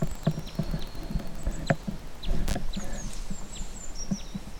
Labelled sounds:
Red Crossbill (Loxia curvirostra)
- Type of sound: flight call
- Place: Great Britain (near Markyate), Hertfordshire, England, United Kingdom
- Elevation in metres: 160
- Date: 2021-01-09 11:20